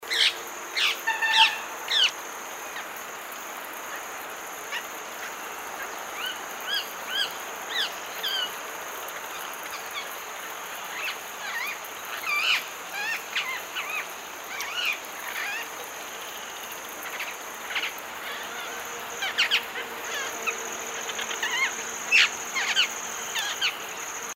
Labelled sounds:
Rose-ringed Parakeet (Psittacula krameri)
- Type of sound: song
- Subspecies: borealis
- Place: Sultanpur Bird Sanctuary, India
- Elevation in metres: 220
- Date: 2012-11-02 14:00